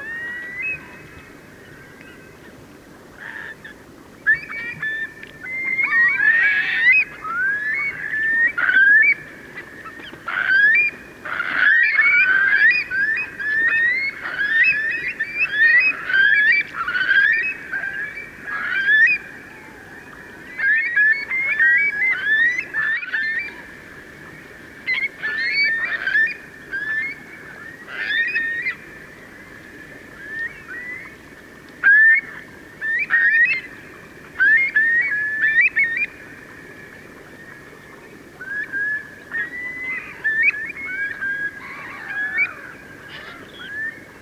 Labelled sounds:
Eurasian Curlew (Numenius arquata)
- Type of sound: call